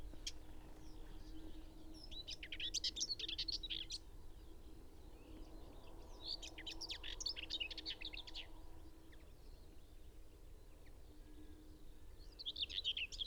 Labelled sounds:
Common Whitethroat (Curruca communis)
- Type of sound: call, song
- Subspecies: communis
- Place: Ryedale District (near East Lutton), North Yorkshire, England, United Kingdom
- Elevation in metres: 90
- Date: 2023-05-06 07:11